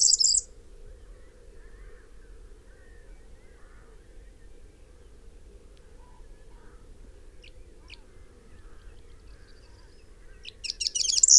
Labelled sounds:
Corn Bunting (Emberiza calandra)